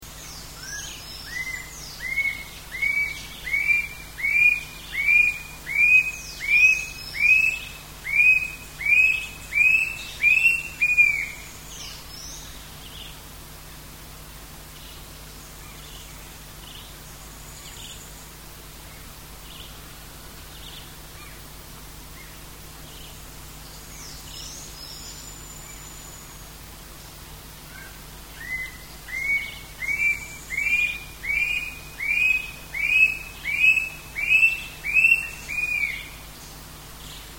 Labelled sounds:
Grey-hooded Attila (Attila rufus)
- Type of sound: song
- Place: Parque do Zizo, Sao Paulo State, Brazil
- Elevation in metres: 630
- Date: 2005-11-27 9:00